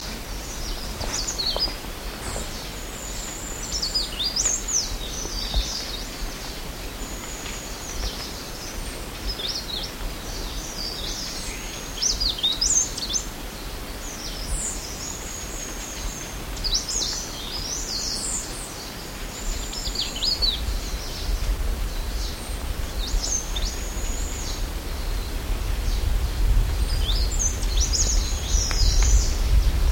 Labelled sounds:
Timor Leaf Warbler (Phylloscopus presbytes)
- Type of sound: song
- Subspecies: presbytes
- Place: Timor Barat, Gunung Mutis, Indonesia
- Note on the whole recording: Previously published on AVoCet as AV5422. Certainty: 100%. ID determined by: not specifically indicated; recordist normally sees birds recorded and indicates if any question; matches knowns. GPS: GoogleEarth. Recorded April 21-22, 1999